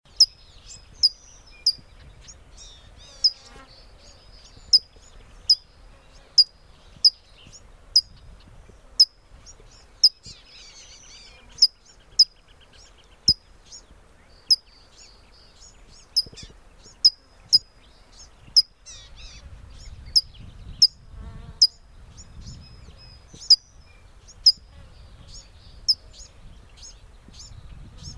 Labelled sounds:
California Towhee (Melozone crissalis)
- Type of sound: call
- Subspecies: senicula
- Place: Mision San Fernando, Mexico
- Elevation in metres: 400
- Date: 2006-05-07